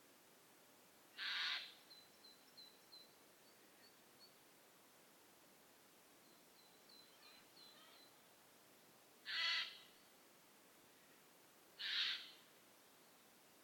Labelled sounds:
Eurasian Jay (Garrulus glandarius)
- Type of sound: alarm call
- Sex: male
- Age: adult
- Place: Gmina Łabowa (near Łomnica-Zdrój), nowosądecki, Małopolskie, Poland
- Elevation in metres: 850
- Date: 2022-05-01 12:30